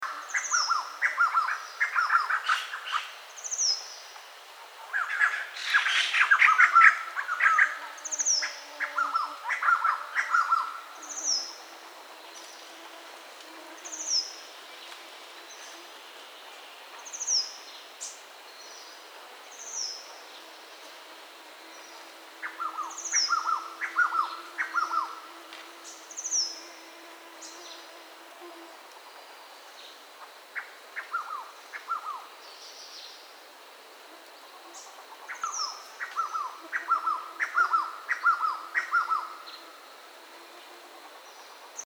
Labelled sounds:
White-crested Laughingthrush (Garrulax leucolophus)
- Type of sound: call
- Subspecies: patkaicus
- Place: Mishmi Hills, nr Tawarigaon (1), Arunachal Pradesh, India
- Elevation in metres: 850
- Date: 2013-04-13 10:00